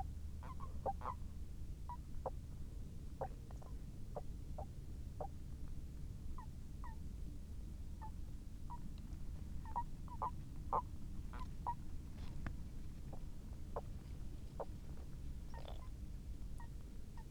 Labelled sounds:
Common Toad (Bufo bufo)
- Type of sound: advertisement call